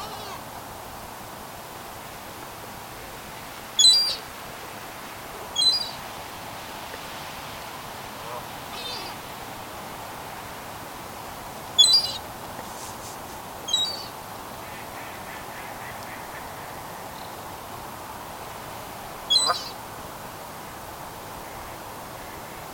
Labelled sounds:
Ring-billed Gull (Larus delawarensis)
- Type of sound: call